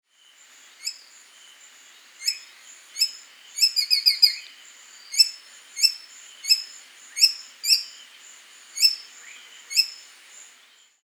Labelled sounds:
Little Sparrowhawk (Accipiter minullus)
- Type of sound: call
- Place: Kamfinsa Area, Copperbelt Province, Zambia
- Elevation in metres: 1200
- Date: 2020-02-21